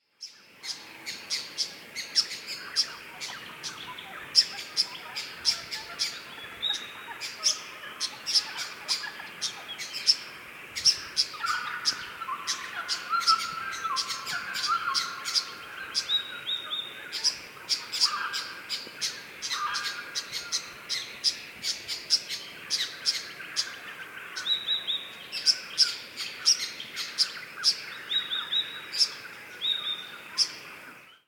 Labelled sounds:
Yellow-tufted Honeyeater (Lichenostomus melanops)
- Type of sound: call
- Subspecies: meltoni
- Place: Kings Plains National Park, New South Wales, Australia
- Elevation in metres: 900
- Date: 2013-07-18 09:30